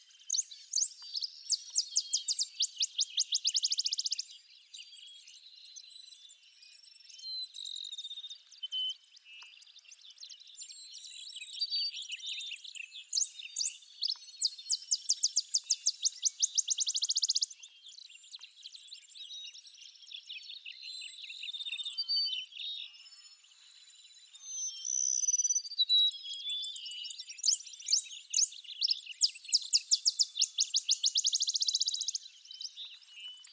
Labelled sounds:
Botteri's Sparrow (Peucaea botterii)
- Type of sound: dawn song